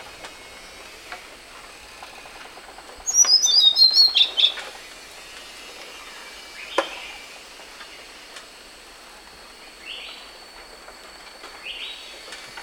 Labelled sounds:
Blue-throated Blue Flycatcher (Cyornis rubeculoides)